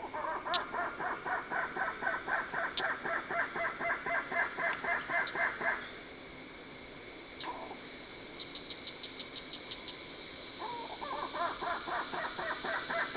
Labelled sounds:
Invisible Rail (Habroptila wallacii)
- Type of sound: song